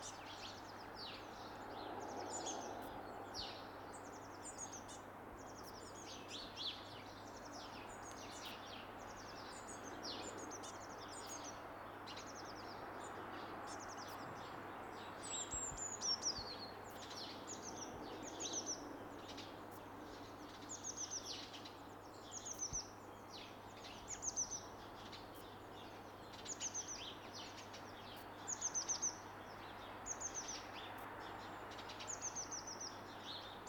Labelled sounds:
Eurasian Blue Tit (Cyanistes caeruleus)
- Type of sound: call, song
- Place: Great Britain (near Saint Mellons), Cardiff, Wales, United Kingdom
- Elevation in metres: 10
- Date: 2021-01-15 08:20